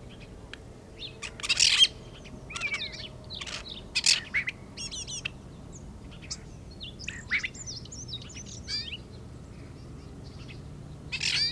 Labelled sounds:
Common Starling (Sturnus vulgaris)